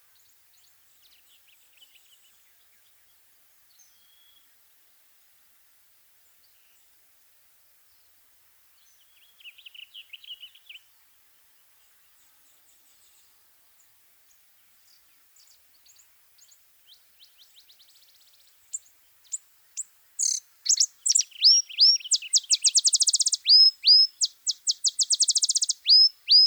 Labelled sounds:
Botteri's Sparrow (Peucaea botterii)